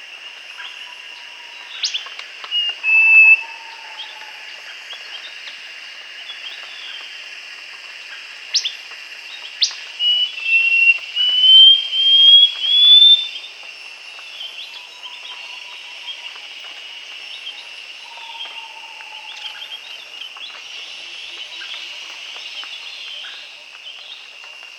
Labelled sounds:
Scaly-crowned Babbler (Malacopteron cinereum)
- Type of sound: call